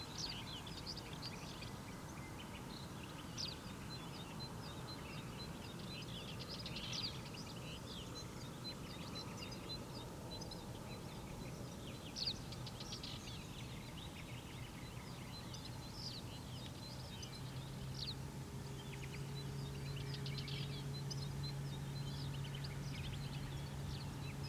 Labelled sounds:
Tawny Pipit (Anthus campestris)
- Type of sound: flight call
- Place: Leucate, Aude, Languedoc-Roussillon, France
- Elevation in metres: 40
- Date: 2018-02-18 08:00